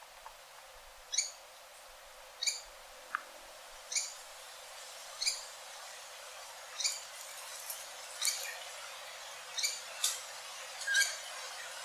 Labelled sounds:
White-bellied Tody-Tyrant (Hemitriccus griseipectus)